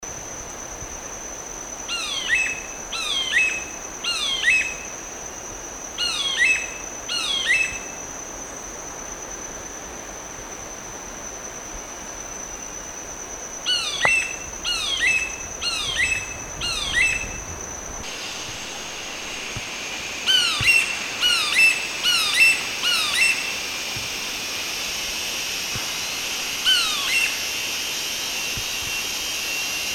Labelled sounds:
Stripe-cheeked Woodpecker (Piculus callopterus)
- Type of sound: call
- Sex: female
- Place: Altos del Torreón, Altos de Cerro Azul, Panama
- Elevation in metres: 700
- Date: 2014-01-26 16:00
- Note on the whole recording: Female prospecting for suitable dead trunk for building nest hole. Exploratory pecking at dead wood and also looked into existing holes. Stationery for several minutes at a time. Was not eating. Presumably calling to mate, who did not arrive. Much cicada and wind noise